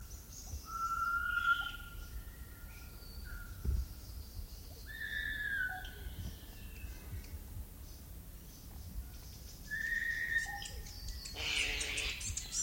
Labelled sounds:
New Zealand Kaka (Nestor meridionalis)
- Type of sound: call
- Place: Mangakino, Otorohanga District, Waikato, New Zealand
- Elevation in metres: 550
- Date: 2020-01-21 07:00